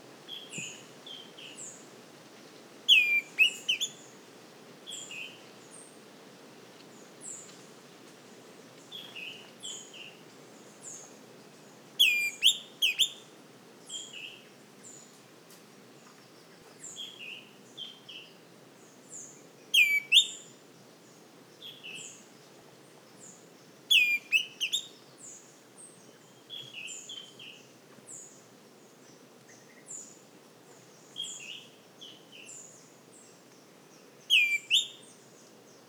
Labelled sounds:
Greenish Schiffornis (Schiffornis virescens)
- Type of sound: song